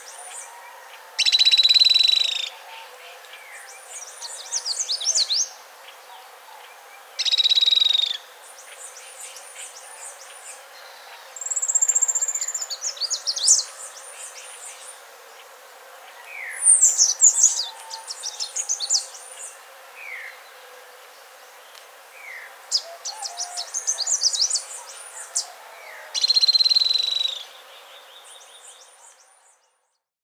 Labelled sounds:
Southern Beardless Tyrannulet (Camptostoma obsoletum)
- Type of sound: song
- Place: Mana Dulce, Cundinamarca, Colombia
- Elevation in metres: 380
- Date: 2020-03-06 08:30